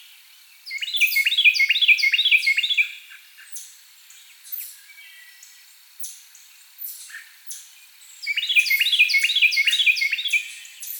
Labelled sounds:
Carolina Wren (Thryothorus ludovicianus)
- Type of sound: song
- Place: Hendrix Habitat - Fairview, Williamson County, Tennessee, United States
- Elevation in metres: 260
- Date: 2020-05-30 07:00